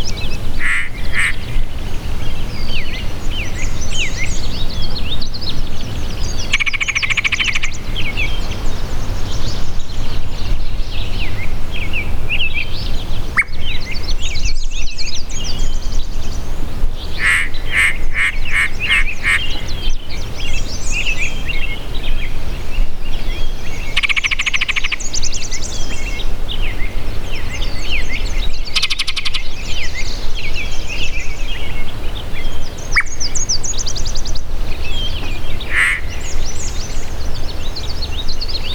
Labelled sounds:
Yellow-breasted Chat (Icteria virens)